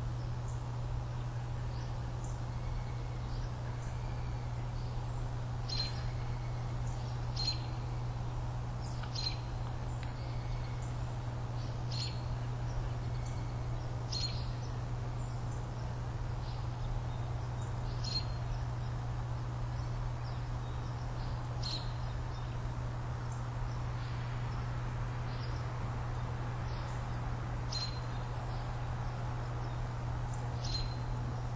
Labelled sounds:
American Robin (Turdus migratorius)
- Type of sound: call